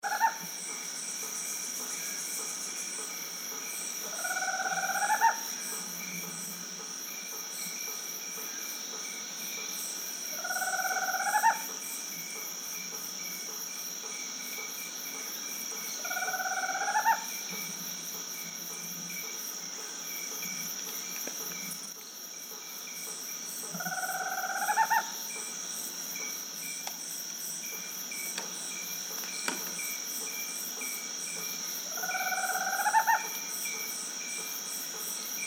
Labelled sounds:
Tropical Screech Owl (Megascops choliba)
- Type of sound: song
- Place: Rebio Tinguá, Nova Iguaçu, RJ, Brazil
- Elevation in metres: 100
- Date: 2019-10-19 23:30